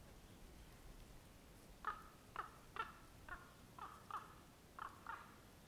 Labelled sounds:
Northern Raven (Corvus corax)
- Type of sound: alarm call, call
- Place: Gmina Góra (near Radosław), górowski, Dolnośląskie, Poland
- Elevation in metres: 80
- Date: 2021-04-04 14:11
- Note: Small tree group in the small river valley surrounded by meadows. Bird in flight reacting to juvenile Haliaeetus albicilla sitting on the tree. Recorder Zoom H1n. No edit